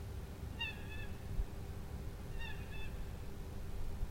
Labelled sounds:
Eurasian Coot (Fulica atra)
- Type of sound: call
- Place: Irun, Gipuzkoa, Euskadi, Spain
- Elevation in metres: 10
- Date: 2021-04-29 01:30